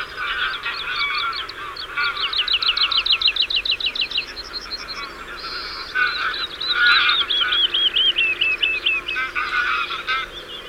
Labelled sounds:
Woodlark (Lullula arborea)
- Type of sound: song